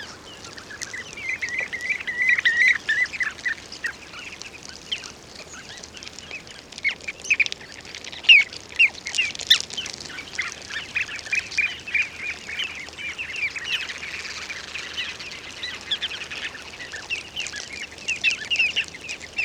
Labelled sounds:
Ruddy Turnstone (Arenaria interpres)